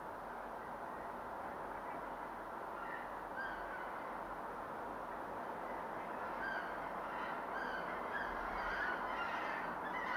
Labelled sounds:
Greater White-fronted Goose (Anser albifrons)
- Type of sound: nocturnal flight call
- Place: Dunkerque, Nord, Hauts-de-France, France
- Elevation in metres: 10
- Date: 2019-11-30 19:00